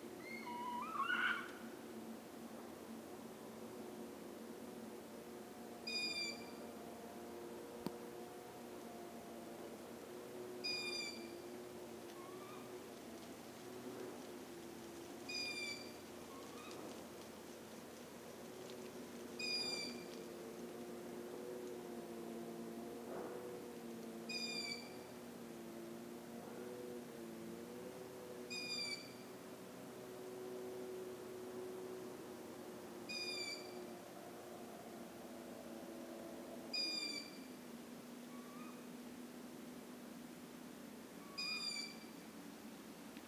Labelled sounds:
Long-eared Owl (Asio otus)